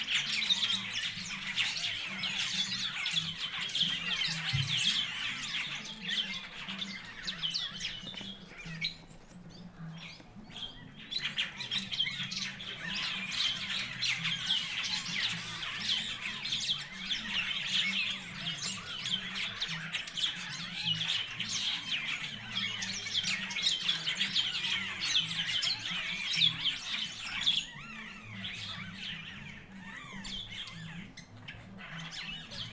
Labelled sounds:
Greater Blue-eared Starling (Lamprotornis chalybaeus)